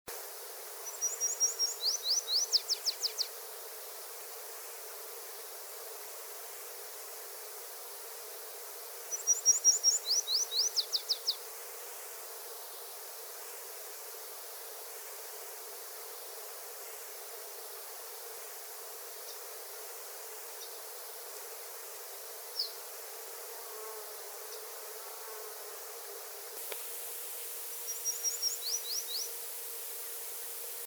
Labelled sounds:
Cinnamon-rumped Seedeater (Sporophila torqueola)
- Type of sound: call, song
- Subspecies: sharpei
- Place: Trevino Ranch, Webb Co., TX, United States
- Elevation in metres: 150
- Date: 1998-04-07 13:30